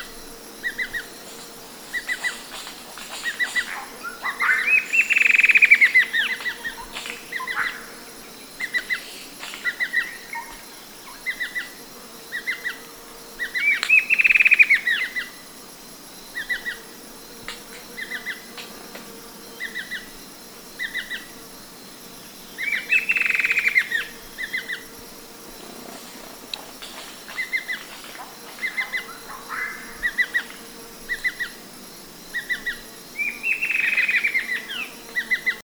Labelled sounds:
Rufous-margined Antwren (Herpsilochmus rufimarginatus)
- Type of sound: chamado e canto